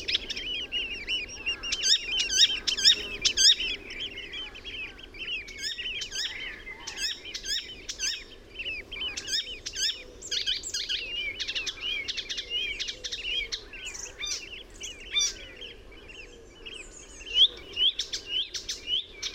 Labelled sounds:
Icterine Warbler (Hippolais icterina)
- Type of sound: song